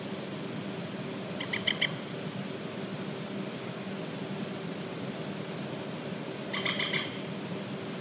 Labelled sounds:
Common Moorhen (Gallinula chloropus)
- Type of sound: nocturnal flight call
- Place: Home, Highland Council, Scotland, United Kingdom
- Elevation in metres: 70
- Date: 2020-04-26 02:00